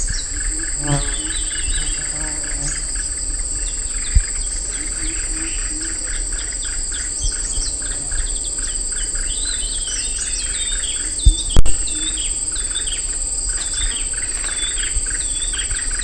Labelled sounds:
Puff-backed Bulbul (Euptilotus eutilotus)
- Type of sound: song
- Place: Bawolato, Nias, Indonesia
- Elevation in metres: 10
- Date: 2019-03-15